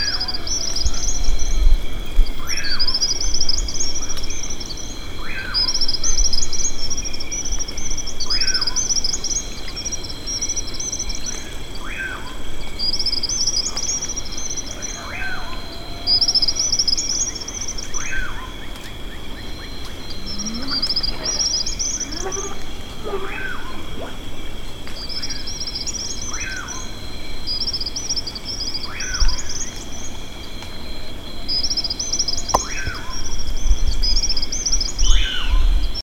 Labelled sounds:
Tropical Kingbird (Tyrannus melancholicus)
- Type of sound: dawn song